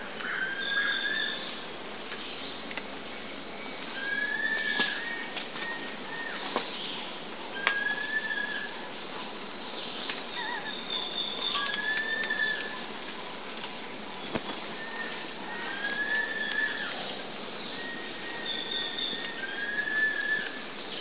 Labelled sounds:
Rufous-tailed Flatbill (Ramphotrigon ruficauda)
- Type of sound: song
- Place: Jaci-Paraná, Porto Velho, Rondônia, Brazil
- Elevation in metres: 120
- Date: 2018-07-27 08:30